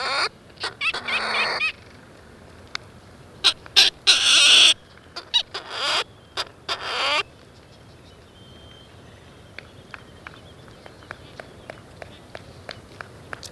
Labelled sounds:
Bonin Petrel (Pterodroma hypoleuca)